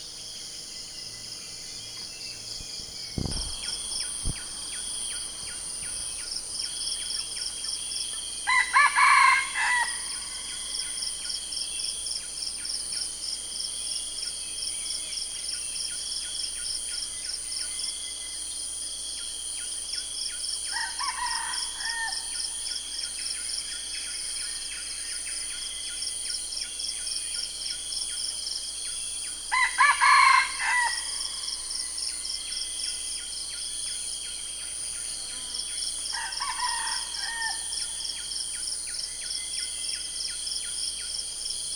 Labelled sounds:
Red Junglefowl (Gallus gallus)
- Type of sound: song